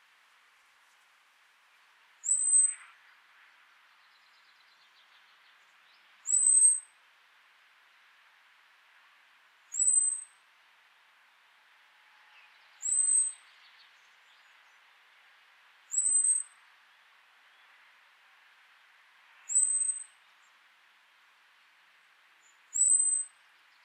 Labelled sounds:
Common Blackbird (Turdus merula)
- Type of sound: call
- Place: Stokenchurch, The King's Arms Hotel (arrivals, Unmarked) (near Stokenchurch), Buckinghamshire, England, United Kingdom
- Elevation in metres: 220
- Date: 2014-06-03 20:30